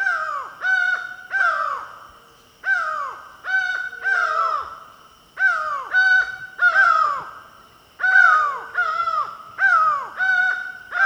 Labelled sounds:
Laughing Falcon (Herpetotheres cachinnans)
- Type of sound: song